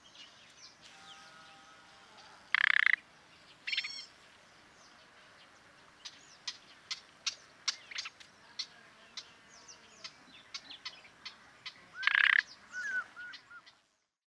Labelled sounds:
Common Nightingale (Luscinia megarhynchos)
- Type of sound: call